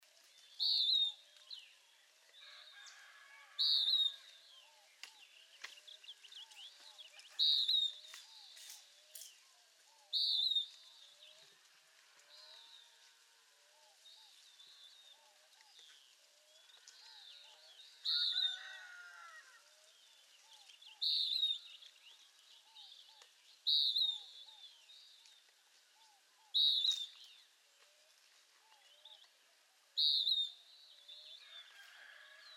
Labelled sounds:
Western Wood Pewee (Contopus sordidulus)
- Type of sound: call
- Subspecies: veliei
- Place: Rancho Santa Barbara, Sonora, Mexico
- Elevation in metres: 1200
- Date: 2018-05-12 05:49